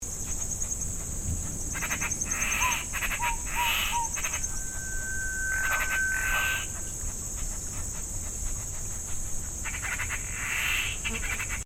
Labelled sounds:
Fluffy-backed Tit-Babbler (Macronus ptilosus)
- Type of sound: call, song
- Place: Panti Bird Sanctuary, Johor, Malaysia
- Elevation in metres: 100
- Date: 2009-12-19 10:00
- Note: longer recording available (1 min.)